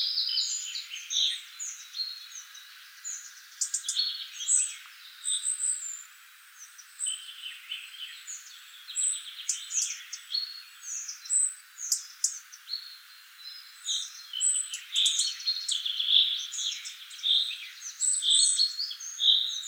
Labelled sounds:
Spotted Flycatcher (Muscicapa striata)